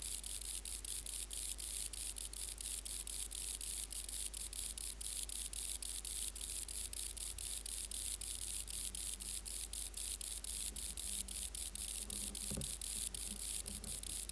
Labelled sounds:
Chorthippus karelini
- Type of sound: courtship song